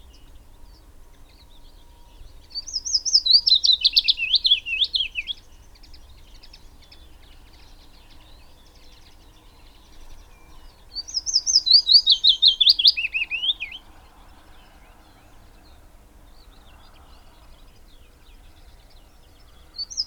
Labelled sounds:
Willow Warbler (Phylloscopus trochilus)
- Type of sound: song